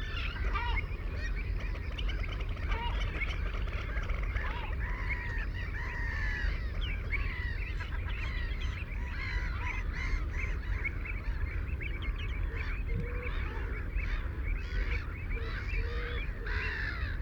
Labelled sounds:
Pied Avocet (Recurvirostra avosetta)